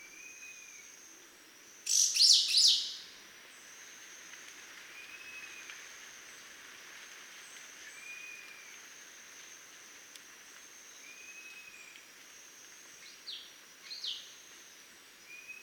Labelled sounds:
Yellow-green Grosbeak (Caryothraustes canadensis)